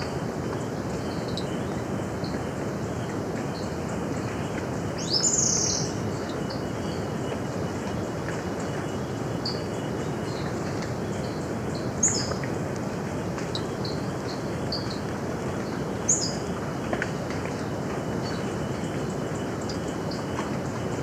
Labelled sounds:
Yellow-bellied Chat-Tyrant (Silvicultrix diadema)
- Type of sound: dawn song